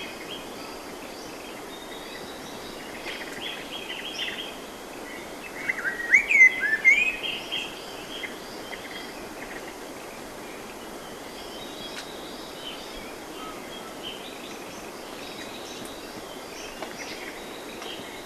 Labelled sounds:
Tanzanian Illadopsis (Illadopsis distans)
- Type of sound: song